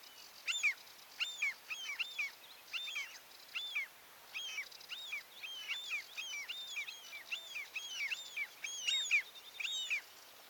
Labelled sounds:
Common Gull (Larus canus)
- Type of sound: alarm call